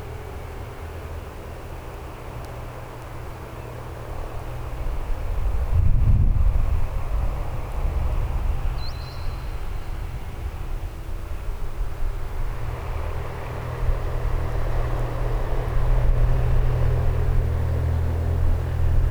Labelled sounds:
Curve-billed Tinamou (Nothoprocta curvirostris)
- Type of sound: song
- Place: Calacali, 1.5Km desde la "Y a Moraspungo, Hacienda grande Amarilla, Ecuador
- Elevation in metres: 3000
- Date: 2022-12-15 08:01